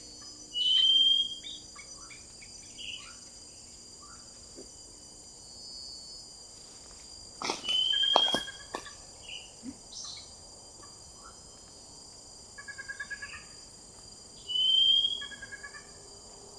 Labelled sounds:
Hairy-backed Bulbul (Tricholestes criniger)
- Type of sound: song
- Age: adult
- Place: Panti Bird Sanctuary, Johor, Malaysia
- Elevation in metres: 10
- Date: 2022-05-29 10:58